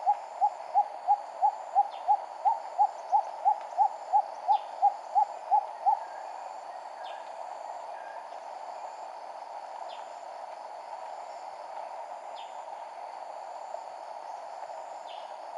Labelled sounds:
Little Cuckoo-Dove (Macropygia ruficeps)
- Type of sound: song